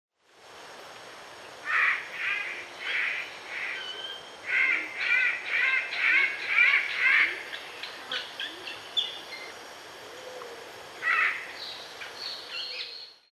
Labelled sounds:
King Bird-of-paradise (Cicinnurus regius)
- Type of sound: call
- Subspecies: coccineifrons
- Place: Nena River, West Sepik Province, Papua New Guinea
- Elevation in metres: 320
- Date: 2010-02-07 13:50